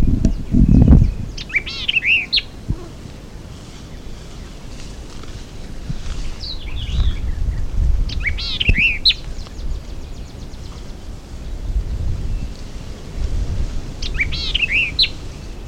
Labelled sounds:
White-eyed Vireo (Vireo griseus)
- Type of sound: song